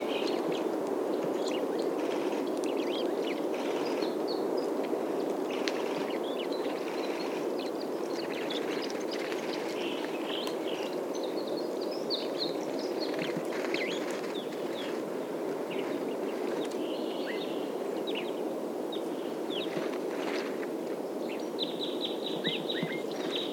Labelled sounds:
Evening Grosbeak (Hesperiphona vespertina)
- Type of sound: call, flight call
- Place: Grassy Hollow, Angeles National Forest, Los Angeles County, California, United States
- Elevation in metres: 2200
- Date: 2020-01-25 08:07
- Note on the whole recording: Type 1 and type 2 evening grosbeak flight calls, trills, and other vocalizations. Type 2 red crossbills songs, flight calls, and toop calls are also audible. Habitat: open Jeffrey pine and white fir forest. Equipment: Sony PCM-M10, Sennheiser ME62, and a Telinga 22 inch parabola hand-held